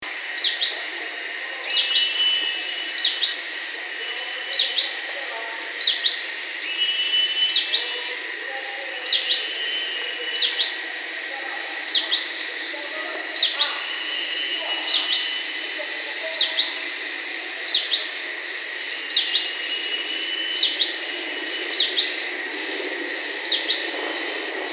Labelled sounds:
Violet Cuckoo (Chrysococcyx xanthorhynchus)
- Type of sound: song
- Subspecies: xanthorhynchus
- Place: Johor, Panti Forest Reserve, Bunker Trail, cKm5, Malaysia
- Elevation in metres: 50
- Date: 2012-12-01 07:25
- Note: The forest in the lower parts of Panti have been logged and almost none of the large dipterocarps expected are present. However, the forest is still in good condition and slowly recovering. This bird was not seen but was singing from high in the canopy, as is typical for this species